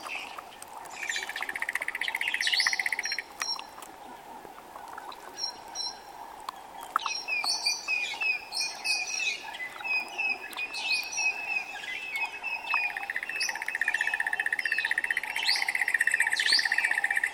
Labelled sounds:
Crested Barbet (Trachyphonus vaillantii)
- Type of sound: call
- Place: Manyoni, Singida, Tanzania
- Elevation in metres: 1400
- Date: 2014-07-27 07:45
- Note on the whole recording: a bit of duet towards the middle of the recording